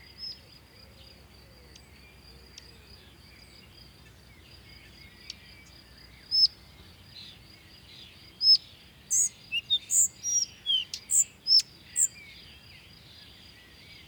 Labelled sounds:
Collared Flycatcher (Ficedula albicollis)